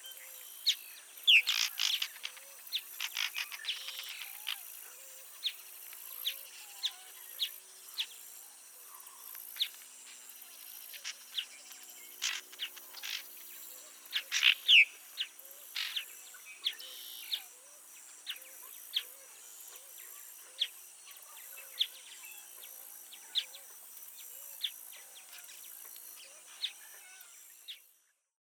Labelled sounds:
Purple Martin (Progne subis)
- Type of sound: call